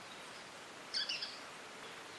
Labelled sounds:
Mouse-colored Tyrannulet (Phaeomyias murina)
- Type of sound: call
- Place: Itauçu, Fazenda Serrinha-Goiás, Brazil
- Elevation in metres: 850
- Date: 2022-07-07 10:31